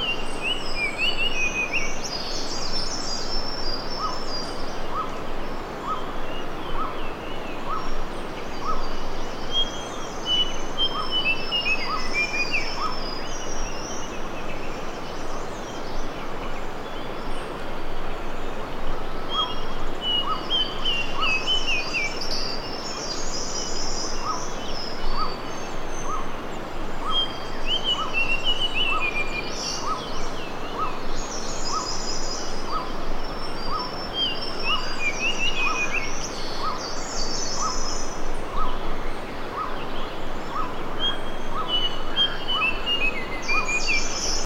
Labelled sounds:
Pale Blue Flycatcher (Cyornis unicolor)
- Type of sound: song